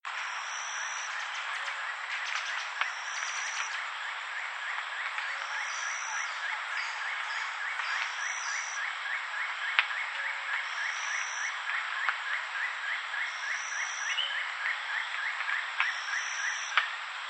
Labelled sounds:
Spotted Puffbird (Bucco tamatia)
- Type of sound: song
- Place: Roura, sentier du Molokoï, French Guiana
- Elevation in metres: 110
- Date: 2017-05-07 11:00